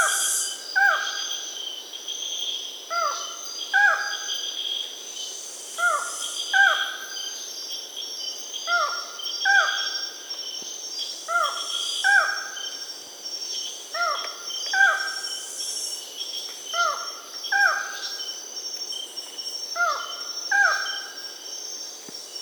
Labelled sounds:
Lined Forest Falcon (Micrastur gilvicollis)
- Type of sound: song